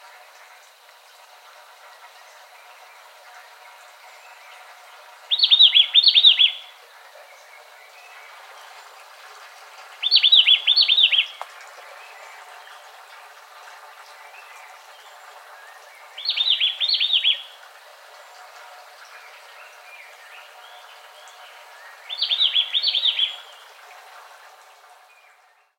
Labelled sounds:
Chin Hills Wren-Babbler (Spelaeornis oatesi)
- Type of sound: song